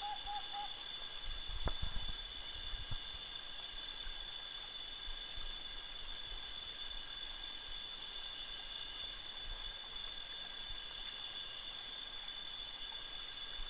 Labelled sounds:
Rufescent Screech Owl (Megascops ingens)
- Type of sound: song